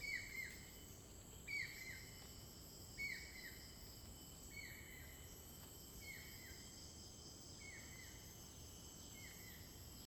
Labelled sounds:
Stork-billed Kingfisher (Pelargopsis capensis)
- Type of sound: flight call
- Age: adult
- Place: Jelutong Tower, Central Catchment Nature Reserve, Singapore
- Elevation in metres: 30
- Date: 2022-05-12 07:30